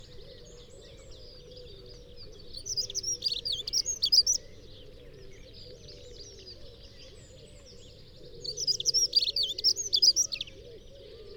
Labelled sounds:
Dunnock (Prunella modularis)
- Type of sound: song
- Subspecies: occidentalis
- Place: Ryedale District (near Helperthorpe), North Yorkshire, England, United Kingdom
- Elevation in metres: 80
- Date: 2019-03-02 07:00